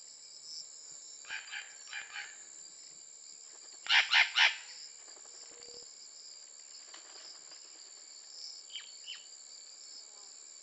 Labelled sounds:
Roadside Hawk (Rupornis magnirostris)
- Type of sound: call